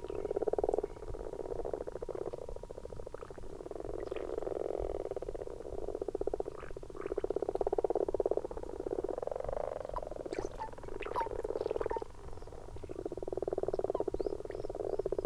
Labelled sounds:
Common Frog (Rana temporaria)
- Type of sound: advertisement call